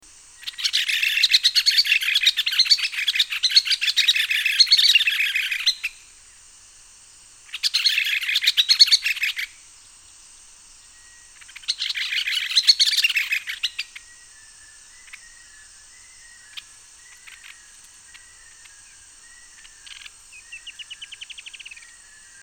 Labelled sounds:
Yellow-billed Nunbird (Monasa flavirostris)
- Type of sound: song
- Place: Yasuní Research Station, Parque Nacional Yasuní, Orellana, Ecuador
- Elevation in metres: 250
- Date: 2011-01-09 17:10